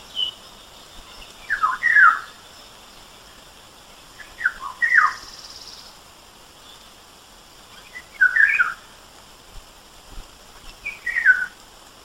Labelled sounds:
Eurasian Golden Oriole (Oriolus oriolus)
- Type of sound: song